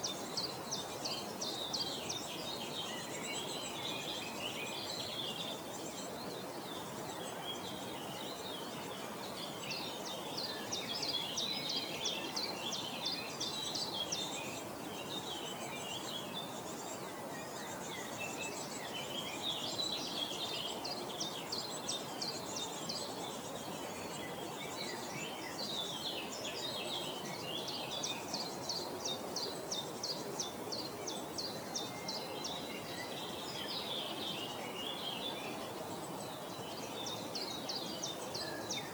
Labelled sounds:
Great Tit (Parus major)